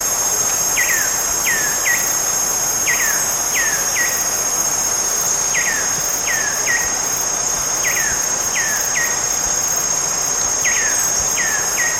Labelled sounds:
African Emerald Cuckoo (Chrysococcyx cupreus)
- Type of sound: song
- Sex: male
- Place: Buhoma1, Bwindi Impenetrable Forest, Uganda
- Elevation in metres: 1500
- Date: 2013-02-20 10:00